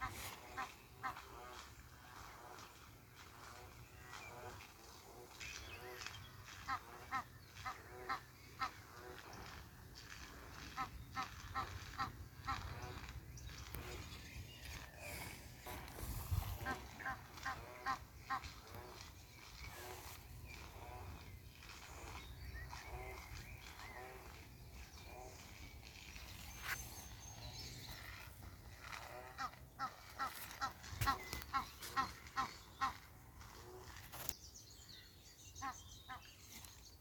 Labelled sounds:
Egyptian Goose (Alopochen aegyptiaca)